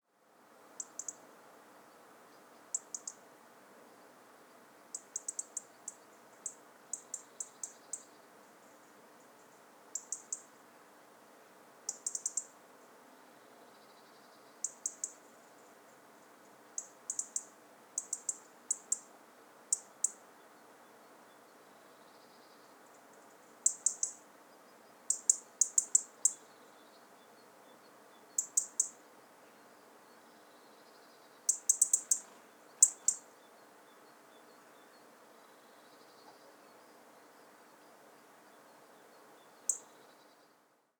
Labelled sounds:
European Robin (Erithacus rubecula)
- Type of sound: call
- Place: Cordes-sur-Ciel, Tarn, Occitanie, France
- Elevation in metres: 280
- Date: 2022-01-23 07:50